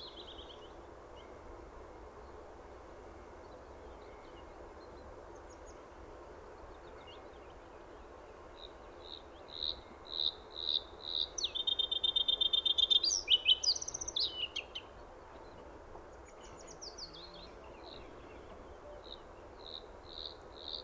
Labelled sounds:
Bluethroat (Luscinia svecica)
- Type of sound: song